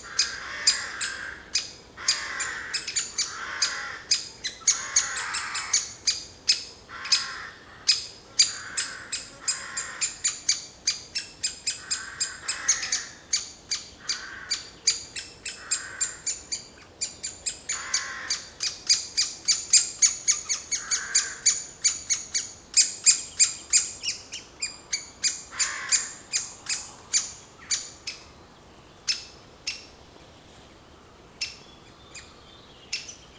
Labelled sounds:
Great Spotted Woodpecker (Dendrocopos major)